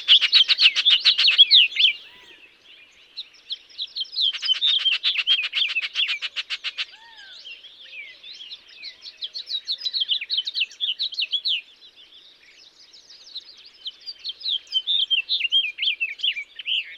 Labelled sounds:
Bullock's Oriole (Icterus bullockii)